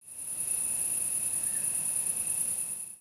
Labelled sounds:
Black-crowned Night Heron (Nycticorax nycticorax)
- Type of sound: nocturnal flight call
- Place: Cordes-sur-Ciel, Tarn, Occitanie, France
- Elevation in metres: 300
- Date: 2021-08-23 23:50
- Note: High-pass filtered (250Hz, 6dB). fr-2le + clippy em272 + 30cm parabolic